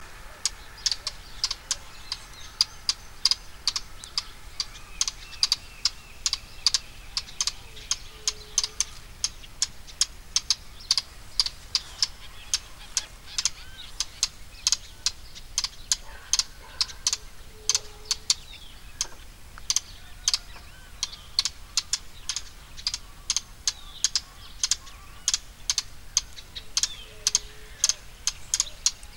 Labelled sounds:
Curve-billed Reedhaunter (Limnornis curvirostris)
- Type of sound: call
- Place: Taim area, Rio Grande do Sul, Brazil
- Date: 2005-08-08 07:30
- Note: ID certainty 100%. (Archiv. tape 381 side B track 44 seq. A)